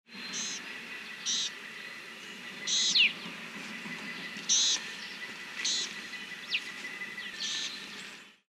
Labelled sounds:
Rüppell's Black Chat (Myrmecocichla melaena)
- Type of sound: call
- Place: Jemma Valley, Ethiopia
- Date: 2015-12-02 9:30